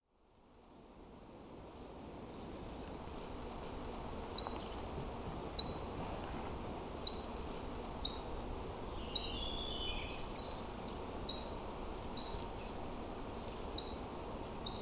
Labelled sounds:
Common Chiffchaff (Phylloscopus collybita)
- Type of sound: call
- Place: Sila National Park (near Longobucco), Provincia di Cosenza, Calabria, Italy
- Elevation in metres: 1600
- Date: 2021-07-21 19:11